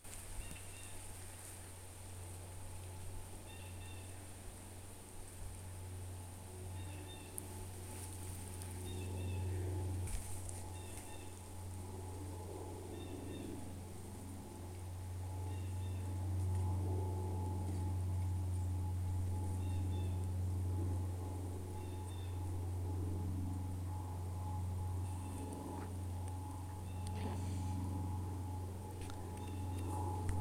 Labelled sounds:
Blue Jay (Cyanocitta cristata)
- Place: Les Laurentides Regional County Municipality (near Val-David), Laurentides, Quebec, Canada
- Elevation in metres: 400
- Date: 2022-10-02 10:30